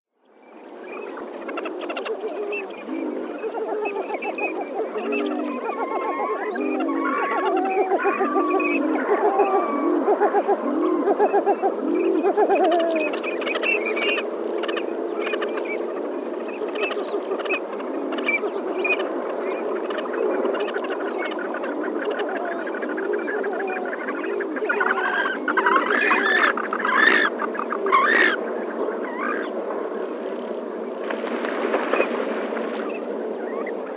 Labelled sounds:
Giant Coot (Fulica gigantea)
- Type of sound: call
- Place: Conococha lake, Ancash, Peru
- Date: 2008-07-27 06:30
- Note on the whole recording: ID certainty 100%. (Archiv. tape 532 side A track 165 seq. B)